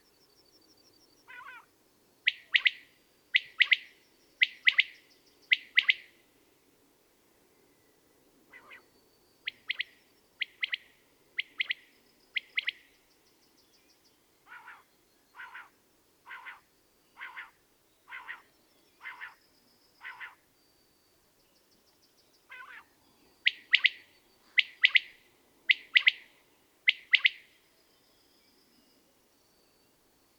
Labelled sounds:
Common Quail (Coturnix coturnix)